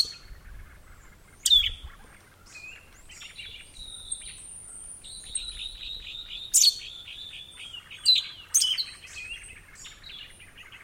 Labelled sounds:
Large-footed Finch (Pezopetes capitalis)